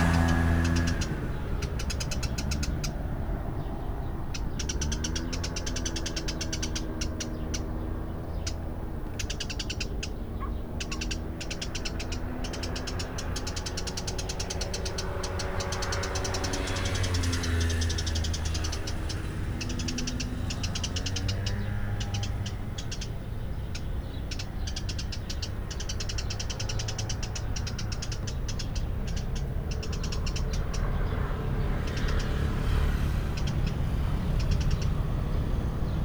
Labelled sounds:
Sardinian Warbler (Curruca melanocephala)
- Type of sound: alarm call